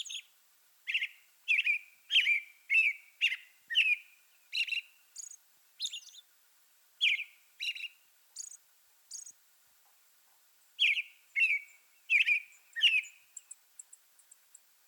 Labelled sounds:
American Robin (Turdus migratorius)
- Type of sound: song